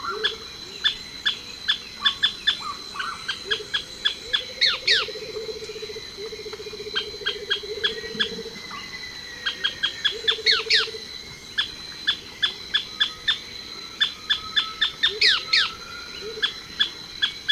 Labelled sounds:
Grey-capped Flycatcher (Myiozetetes granadensis)
- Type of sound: dawn song